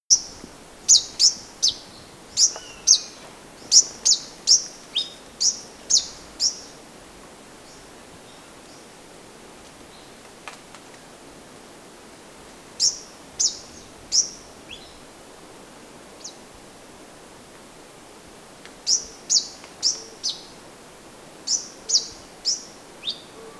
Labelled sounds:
White-tailed Crested Flycatcher (Elminia albonotata)
- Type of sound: call
- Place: Dibililo camp, Mafwemiro forest, Mpwapwa, Dodoma Region, Tanzania
- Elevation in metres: 1972
- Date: 2019-06-10 16:14